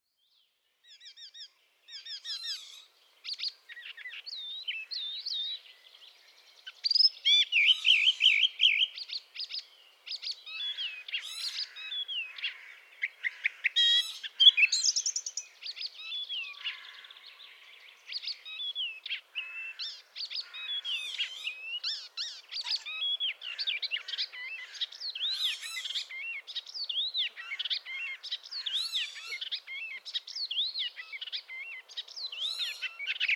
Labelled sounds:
Song Thrush (Turdus philomelos)
- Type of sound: imitation, song, mimicry/imitation
- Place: Sandemar, Sweden
- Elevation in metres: 10
- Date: 2022-05-29 07:00